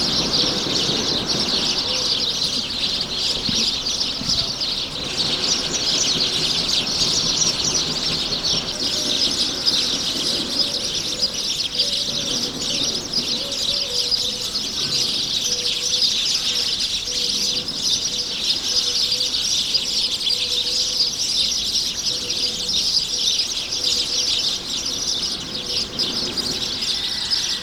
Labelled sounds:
House Sparrow (Passer domesticus)